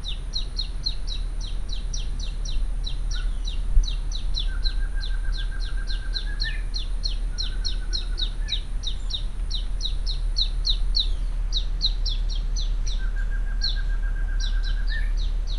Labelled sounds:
Dot-winged Antwren (Microrhopias quixensis)
- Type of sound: call